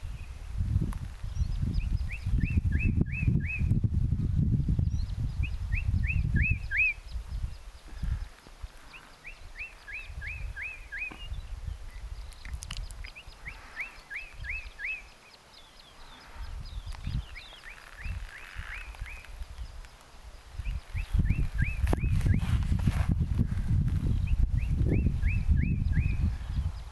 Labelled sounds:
Olive Bushshrike (Chlorophoneus olivaceus)
- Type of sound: call